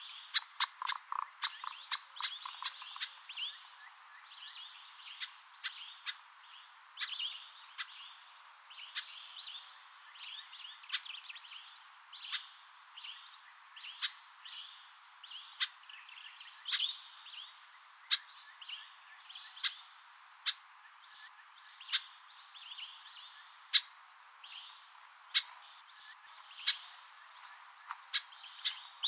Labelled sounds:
Grey Sunbird (Cyanomitra veroxii)
- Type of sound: call
- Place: Port Alfred, Western District, Eastern Cape, South Africa
- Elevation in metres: 170
- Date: 2017-06-03 08:00
- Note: Bird seen foraging and calling the single note call